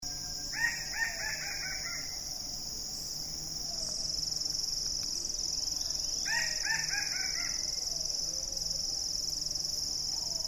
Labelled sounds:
Sombre Kingfisher (Todiramphus funebris)
- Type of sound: song
- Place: Foli, Halmahera, Indonesia
- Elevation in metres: 150
- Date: 2011-08-22 06:15
- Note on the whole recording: Two birds - one calls back with a different call at the end